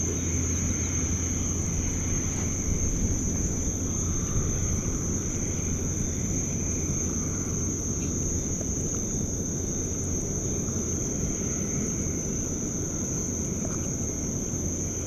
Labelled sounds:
Silver-Bell Cricket (Gryllodinus kerkennensis)
- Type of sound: calling song
- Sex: male
- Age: adult
- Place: Akrotiri Salt marsh, Cyprus
- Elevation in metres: 2
- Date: 2001-07-26
- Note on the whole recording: several fragments, 24°C, social: mm, with Eupholidoptera cypria?